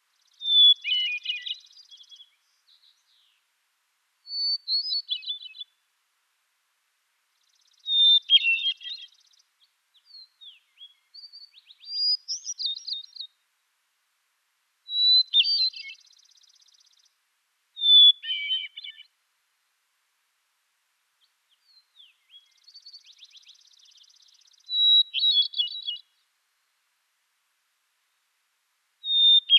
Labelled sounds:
Hermit Thrush (Catharus guttatus)
- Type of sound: song